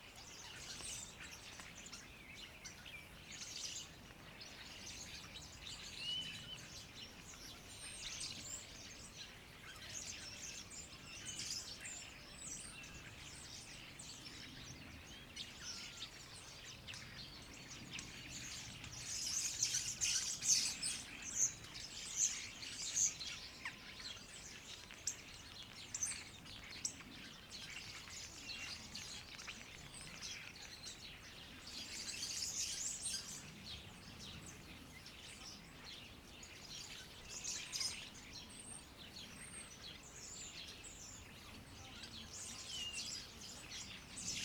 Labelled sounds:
Common Starling (Sturnus vulgaris)
- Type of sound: call